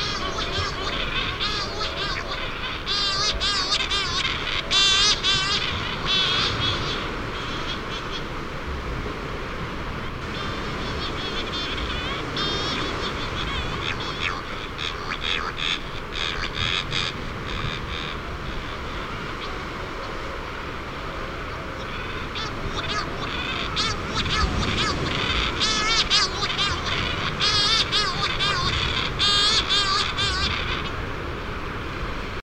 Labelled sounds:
Cory's Shearwater (Calonectris borealis)
- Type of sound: song